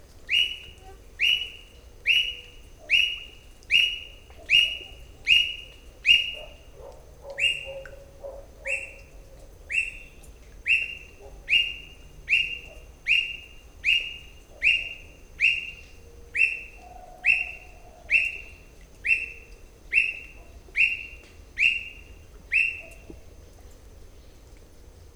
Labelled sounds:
Squirrel Cuckoo (Piaya cayana)
- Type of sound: song
- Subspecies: macroura
- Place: Rio João Mendes, Niterói, Rio de Janeiro, Brazil
- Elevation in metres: 0
- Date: 2020-11-02 08:30